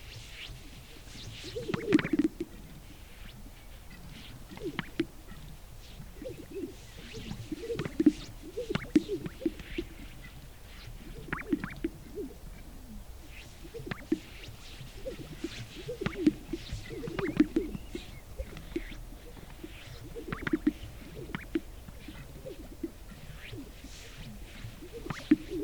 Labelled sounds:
Sage Grouse (Centrocercus urophasianus)
- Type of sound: song